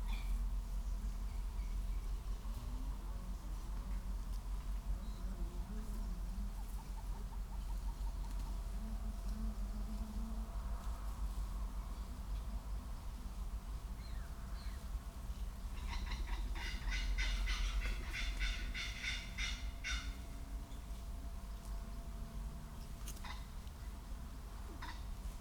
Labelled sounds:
Common Pheasant (Phasianus colchicus)